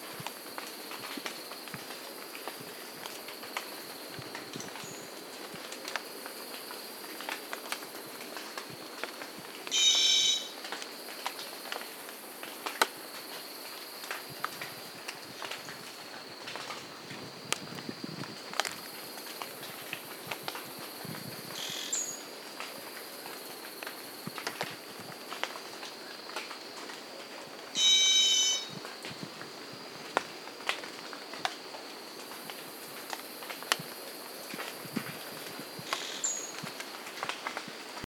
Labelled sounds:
White-eared Solitaire (Entomodestes leucotis)
- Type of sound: song